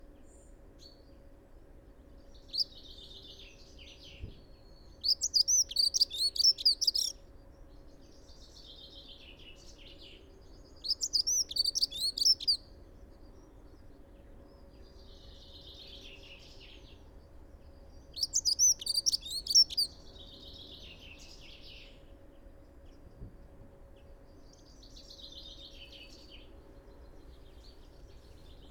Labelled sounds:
Dunnock (Prunella modularis)
- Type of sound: song
- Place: Ryedale District (near West Lutton), North Yorkshire, England, United Kingdom
- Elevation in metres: 90
- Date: 2017-03-10 07:48